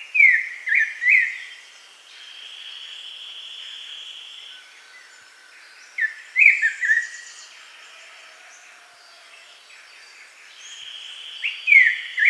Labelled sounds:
Black-throated Grosbeak (Saltator fuliginosus)
- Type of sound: song